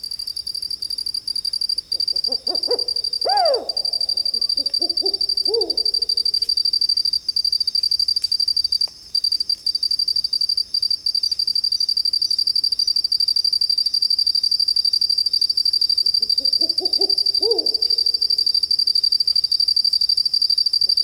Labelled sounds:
Black-banded Owl (Strix huhula)
- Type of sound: song